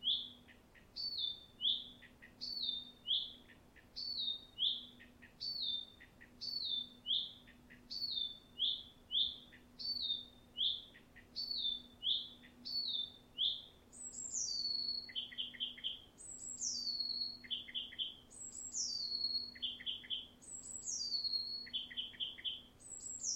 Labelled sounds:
Blyth's Reed Warbler (Acrocephalus dumetorum)
- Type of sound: song